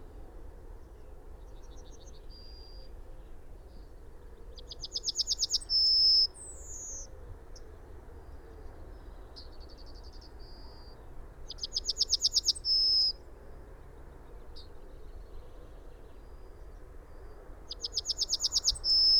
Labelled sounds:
Yellowhammer (Emberiza citrinella)
- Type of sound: song